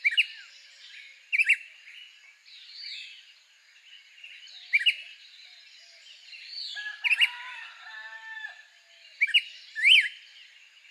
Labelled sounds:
Yellow Grosbeak (Pheucticus chrysopeplus)
- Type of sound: song